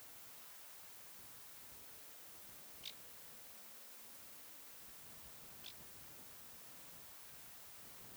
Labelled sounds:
Rock Martin (Ptyonoprogne fuligula)
- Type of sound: flight call
- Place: Oued Jenna, Western Sahara, Morocco
- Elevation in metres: 320
- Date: 2024-01-01 12:00